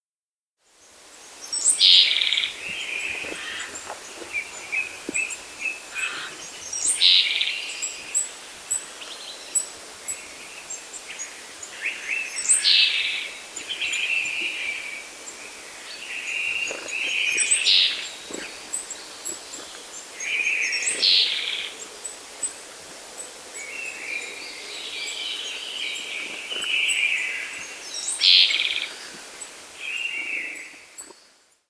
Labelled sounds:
Willow Tit (Poecile montanus)
- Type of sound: call